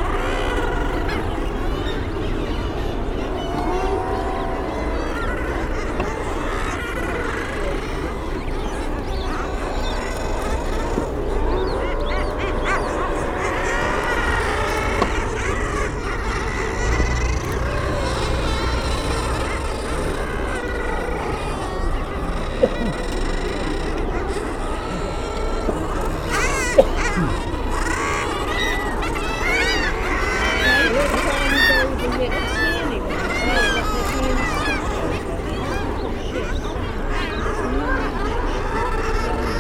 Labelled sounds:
Common Murre (Uria aalge)